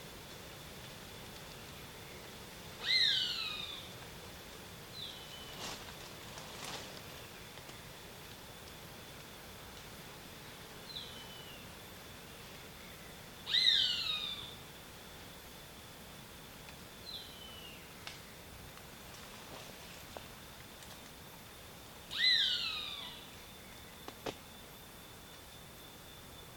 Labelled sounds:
Roadside Hawk (Rupornis magnirostris)
- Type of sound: call
- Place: Moniquirá, Boyacá, Colombia
- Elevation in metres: 2400
- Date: 2019-08-20 07:55